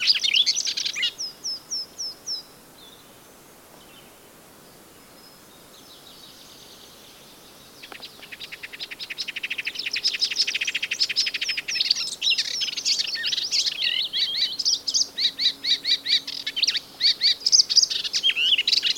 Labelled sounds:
Melodious Warbler (Hippolais polyglotta)
- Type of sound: song